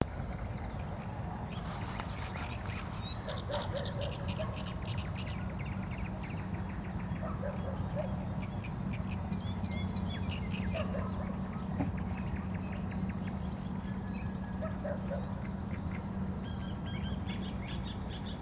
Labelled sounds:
Great Reed Warbler (Acrocephalus arundinaceus)
- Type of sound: song
- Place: Mykolaiv, Mykolaivs'kyi district, Lviv Oblast, Ukraine
- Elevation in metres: 280
- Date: 2023-05-09 05:30